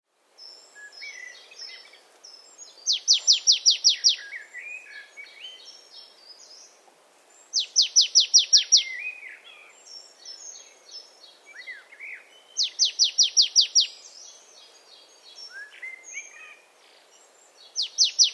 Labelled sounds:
Marsh Tit (Poecile palustris)
- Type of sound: song
- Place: K85-Fp10, Meijendel, Wassenaar, ZH, Netherlands
- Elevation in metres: 5
- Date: 2012-03-31 07:00
- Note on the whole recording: After at least four minutes of singing (including XC168290) he changed type. Then he changed singing post but not song-type. In this cut the change of type is after 50 sec. [52.121, 4.340]